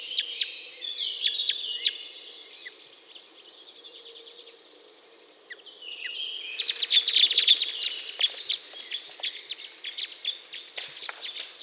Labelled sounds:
Red Crossbill (Loxia curvirostra)
- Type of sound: alarm call, call, flight call
- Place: Gambaiseuil, Yvelines, Île-de-France, France
- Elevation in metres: 150
- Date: 2020-07-19 07:00
- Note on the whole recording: Excitement call N15